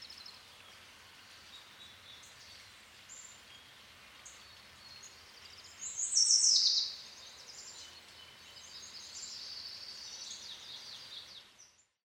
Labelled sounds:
American Yellow Warbler (Setophaga aestiva)
- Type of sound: song